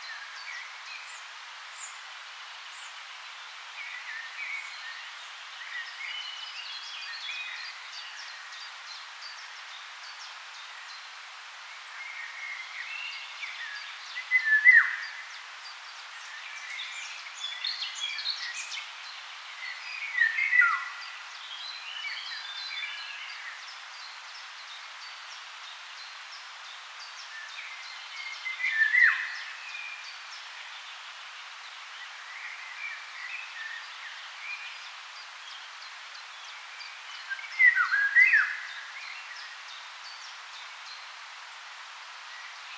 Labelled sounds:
Eurasian Golden Oriole (Oriolus oriolus)